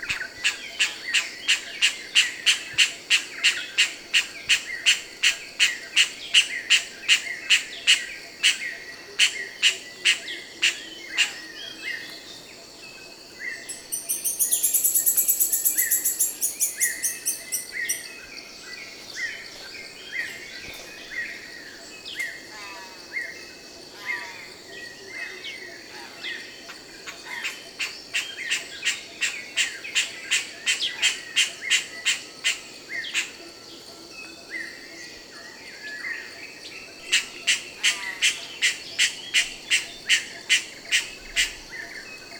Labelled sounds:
Black-and-red Broadbill (Cymbirhynchus macrorhynchos)
- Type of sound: call
- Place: Cát Tiên National Park, Vietnam
- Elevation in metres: 130
- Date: 2018-03-26 06:30
- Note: 5 birds on bare branches above the road north of Park HQ